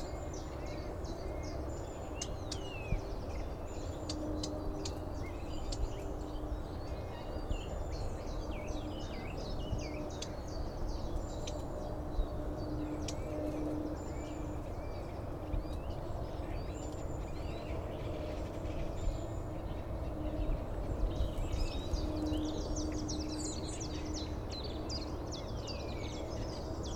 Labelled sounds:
Moustached Warbler (Acrocephalus melanopogon)
- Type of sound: call